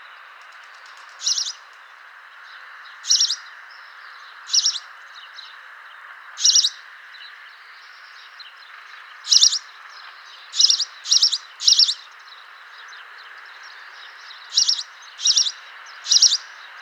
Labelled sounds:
House Sparrow (Passer domesticus)
- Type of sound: song